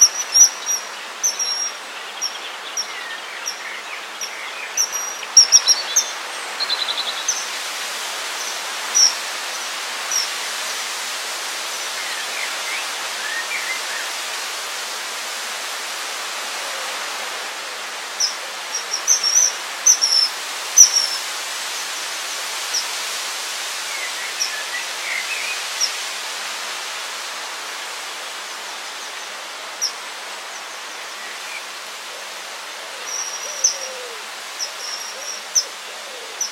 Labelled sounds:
Common Kingfisher (Alcedo atthis)
- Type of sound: call